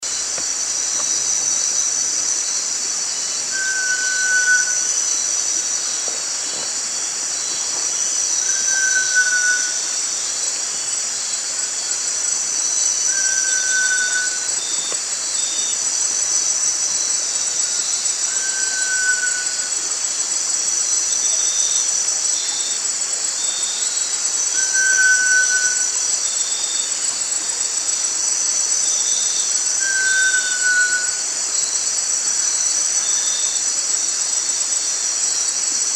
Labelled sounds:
Sunbittern (Eurypyga helias)
- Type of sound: song
- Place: Napo: 'Gareno (Guaponi) Lodge', Ecuador
- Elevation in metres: 360
- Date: 2004-07-12 18:20